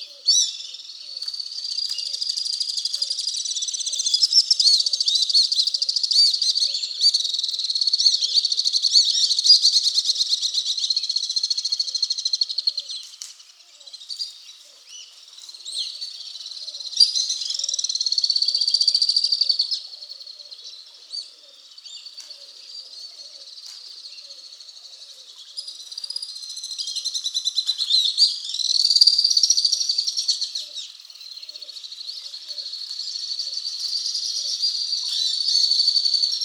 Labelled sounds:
Alpine Swift (Tachymarptis melba)